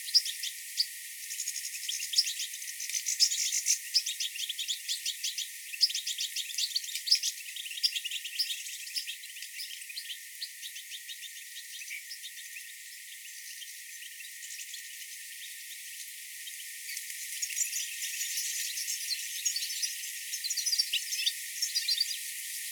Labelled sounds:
European Goldfinch (Carduelis carduelis)
- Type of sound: call